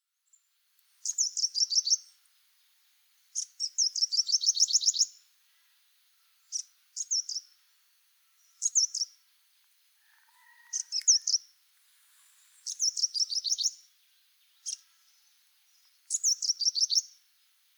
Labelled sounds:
Grey-breasted Prinia (Prinia hodgsonii)
- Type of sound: song
- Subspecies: confusa
- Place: Luang Namtha (Ban Pha Poua), Luang Namtha, Laos
- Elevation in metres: 550
- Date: 2022-03-18 08:00